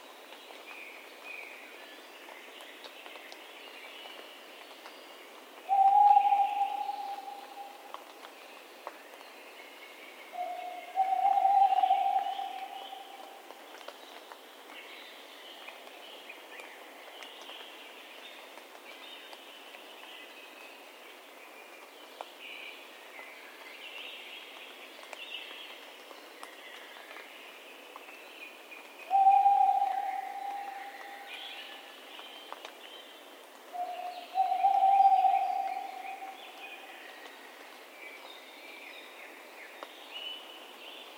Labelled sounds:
Tawny Owl (Strix aluco)
- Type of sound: song